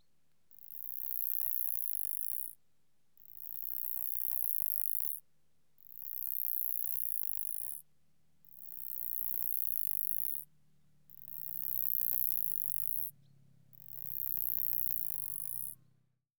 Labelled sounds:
Rough Saddle Bush-cricket (Uromenus rugosicollis)
- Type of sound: calling song